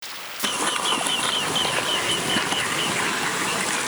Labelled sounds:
Asian Green Bee-eater (Merops orientalis)
- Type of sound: call
- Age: adult
- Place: Pantanaw, Maubin, Ayeyarwady, Myanmar
- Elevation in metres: 10
- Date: 2017-07-20 14:00